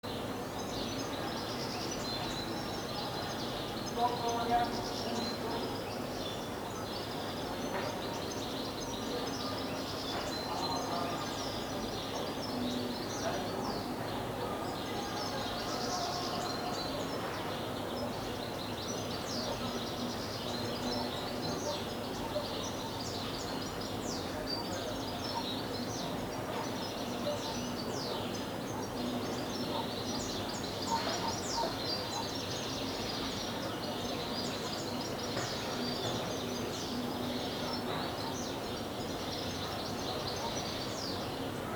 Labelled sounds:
European Goldfinch (Carduelis carduelis)
- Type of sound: song
- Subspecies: balcanica
- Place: Kiten, Primorsko, Burgas, Bulgaria
- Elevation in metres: 10
- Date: 2016-07-10 09:00